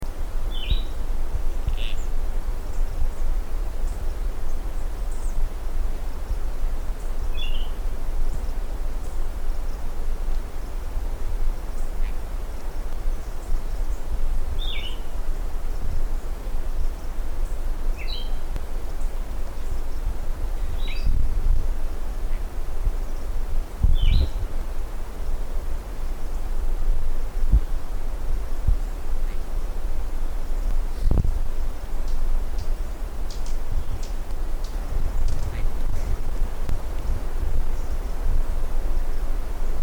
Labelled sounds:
Chestnut-crested Cotinga (Ampelion rufaxilla)
- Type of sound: song
- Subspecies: rufaxilla
- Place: San Andres-Jimbura road, Cordillera Las Lagunillas, Zamora-Chinchipe, Ecuador
- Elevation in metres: 2300
- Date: 2006-09-07 17:15
- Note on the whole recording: Note the softer calls between the somewhat louder ones